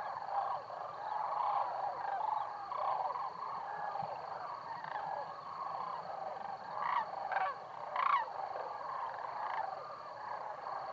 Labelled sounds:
Sandhill Crane (Antigone canadensis)